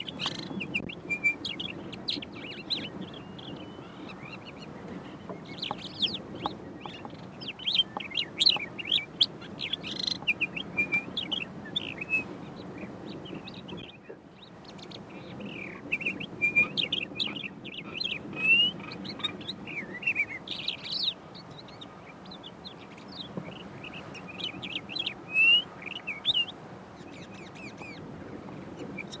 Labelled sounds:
Eastern Clapper Lark (Mirafra fasciolata)
- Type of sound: imitation, song
- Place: Burgersdorp, Drakensberg District, Eastern Cape, South Africa
- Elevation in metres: 1300
- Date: 2018-12-09 07:30
- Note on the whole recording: Eastern Clapper Lark adult seen hopping onto a small bush after what appeared to be feeding of chicks in between the small Karoo bushes. It sang softly and there is a lot of mimicry of other species in between its song